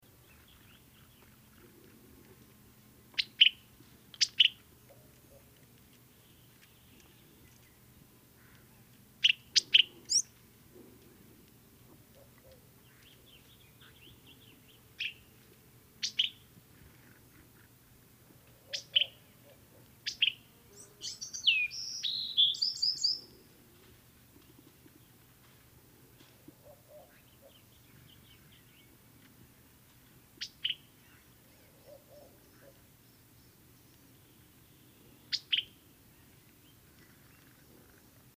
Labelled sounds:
Bewick's Wren (Thryomanes bewickii)
- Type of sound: call, song
- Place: Chisos Basin, Big Bend National Park, Brewster Co., Texas, United States
- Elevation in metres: 1100
- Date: 2011-06-18 08:16